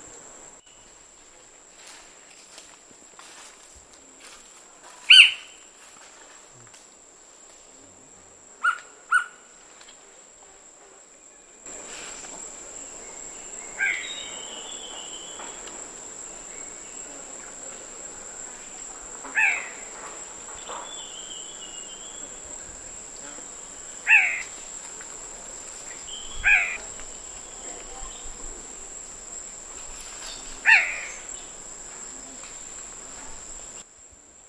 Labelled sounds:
Hooded Pitta (Pitta sordida)